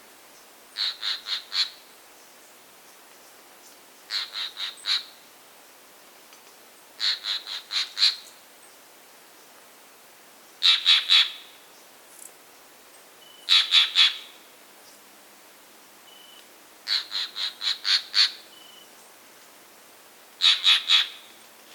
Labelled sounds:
Inca Jay (Cyanocorax yncas)
- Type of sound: call
- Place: Cabañas San Isidro, Cosanga, Napo, Ecuador
- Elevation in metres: 2100
- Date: 2019-11-03 00:00